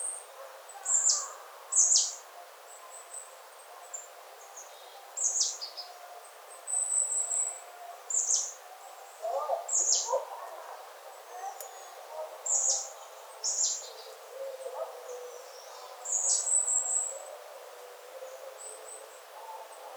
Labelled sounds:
Marsh Tit (Poecile palustris)
- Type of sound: call